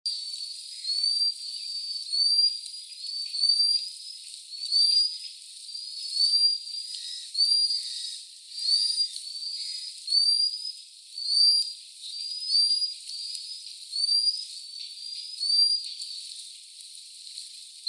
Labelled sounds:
Common Sandpiper (Actitis hypoleucos)
- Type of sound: call
- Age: adult
- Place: Pulau Ubin, Singapore
- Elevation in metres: 0
- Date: 2022-09-09 17:30